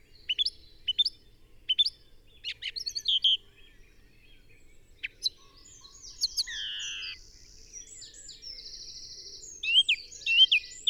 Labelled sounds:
Song Thrush (Turdus philomelos)
- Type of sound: song